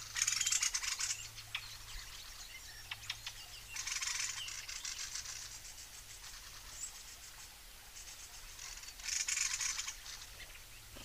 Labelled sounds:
Mistle Thrush (Turdus viscivorus)